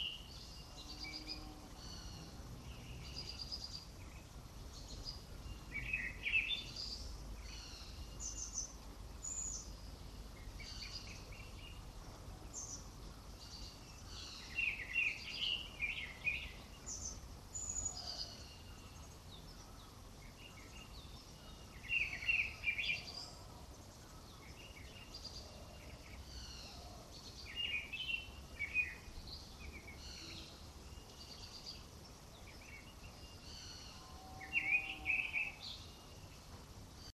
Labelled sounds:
Grey-winged Blackbird (Turdus boulboul)
- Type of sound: call